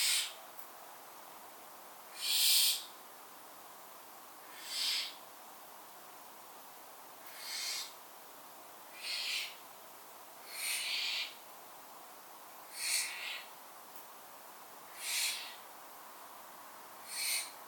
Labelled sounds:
Western Barn Owl (Tyto alba)